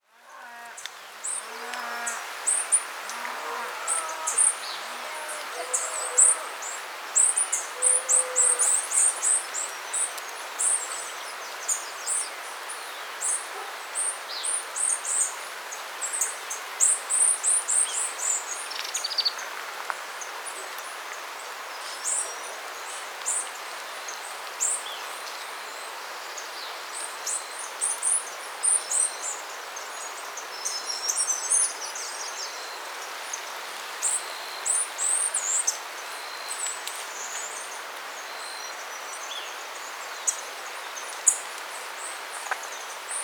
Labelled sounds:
Moustached Brushfinch (Atlapetes albofrenatus)
- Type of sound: call
- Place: Reserva San Rafael, Vereda La Aguadita, Fusafasugá, Cundinamarca, Colombia
- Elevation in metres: 2000
- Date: 2015-05-09 13:39
- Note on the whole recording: Calls from entangled ferns in secondary forest. Distance: 30 m to mic. ID accurancy: 90%. Habitat: Secondary montane forest. Code: 150509_2402. TASCAM DR 100 MKII with internal mic